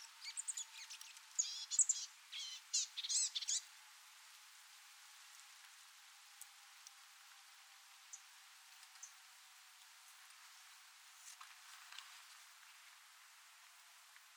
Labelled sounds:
Blue-grey Gnatcatcher (Polioptila caerulea)